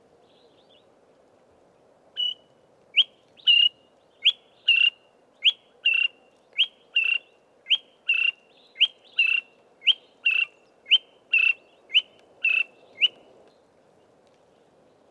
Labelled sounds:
Greater Honeyguide (Indicator indicator)
- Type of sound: call
- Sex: male
- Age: adult
- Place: Makana Local Municipality (near Kings Heights), Western District, Eastern Cape, South Africa
- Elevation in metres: 220
- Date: 2021-05-18 11:00
- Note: Male bird seen calling from his calling post, a tall Euphorbia tree, near a river on a calm warm autumn morning